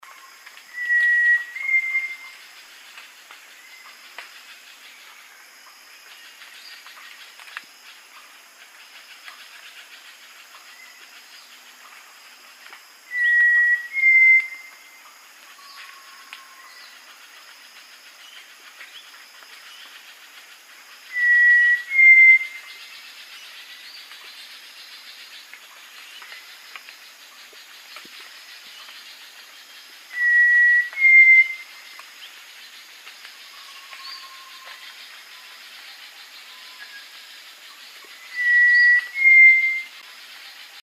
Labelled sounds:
Bornean Wren-Babbler (Ptilocichla leucogrammica)
- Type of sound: song
- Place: Borneo Rainforest Lodge, Danum Valley, Sabah, Malaysia
- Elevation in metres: 150
- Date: 2008-06-21